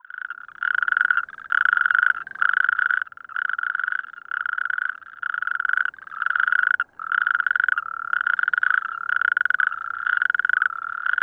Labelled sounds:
Natterjack Toad (Epidalea calamita)
- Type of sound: territorial call
- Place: Comarca Vaqueira (near Ríodecoba), Asturias, Asturias, Spain
- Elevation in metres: 1200
- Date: 2023-04-24 22:00